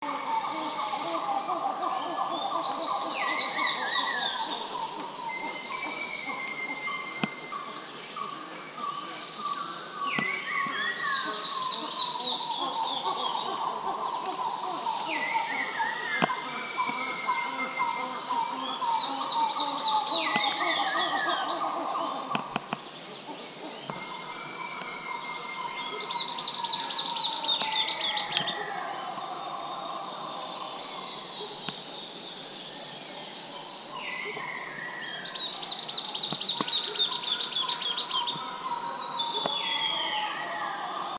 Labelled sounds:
Spot-backed Antbird (Hylophylax naevius)
- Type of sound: song
- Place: Cujubim, Rondônia, Brazil
- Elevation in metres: 110
- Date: 2014-11-09 06:30